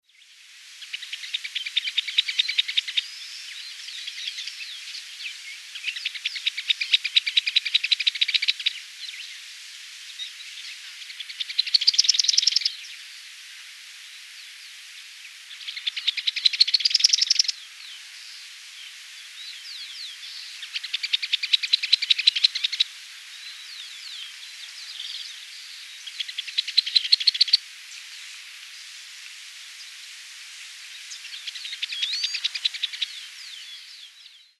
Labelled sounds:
Dusky-tailed Canastero (Pseudasthenes humicola)
- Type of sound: song
- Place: Mahuida, Region Metropolitana, Chile
- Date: 2006-09-24